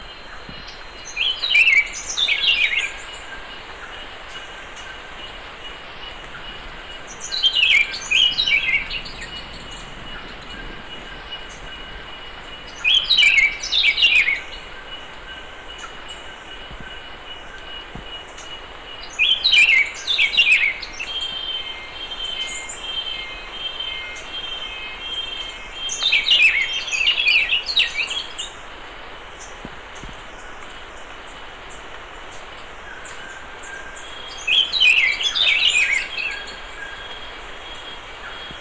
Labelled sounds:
Buff-throated Saltator (Saltator maximus)
- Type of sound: song
- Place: Gavilan road, Amazonas, Venezuela
- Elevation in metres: 100
- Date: 1997-03-28 10:00
- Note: ID certainty 100%. (Archiv. tape 58 side A track 17 seq. A)